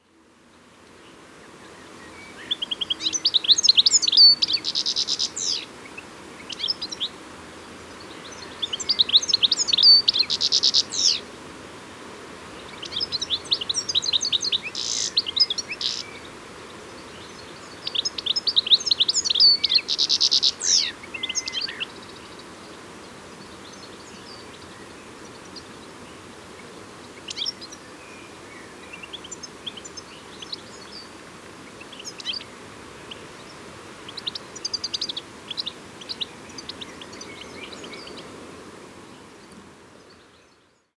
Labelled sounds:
European Goldfinch (Carduelis carduelis)
- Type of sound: song